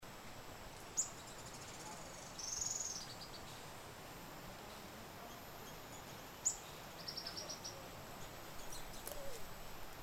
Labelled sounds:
Plain Xenops (Xenops minutus)
- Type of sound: call
- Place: Reserva de la Biosfera Río Plátano - Casa de Tabla, Colon, Honduras
- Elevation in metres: 360
- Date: 2015-07-04 07:00
- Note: Never saw the bird. It was in a tropical forest halfway up